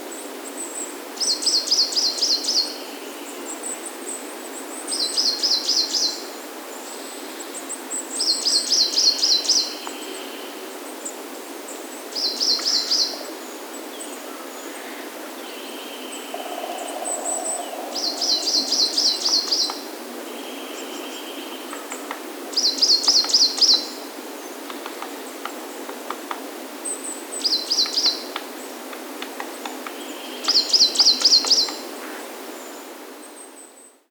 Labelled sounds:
Coal Tit (Periparus ater)
- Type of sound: song